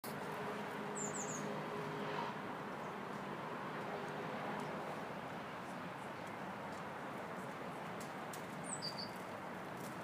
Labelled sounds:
Great Tit (Parus major)
- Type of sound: call
- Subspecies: major
- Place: Fiume Entella, Lavagna (GE), Italy
- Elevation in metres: 10
- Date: 2016-12-17 10:30
- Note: At the beginning I thought it was a Blue Tit, then it made a typical Great Tit call and I managed to see the bird: it was a Great Tit indeeed